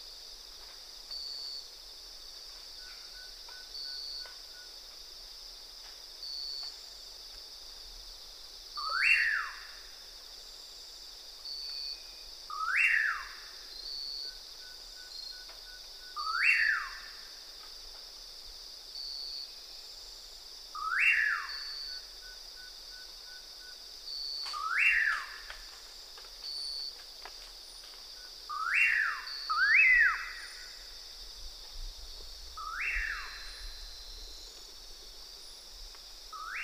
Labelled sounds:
Pauraque (Nyctidromus albicollis)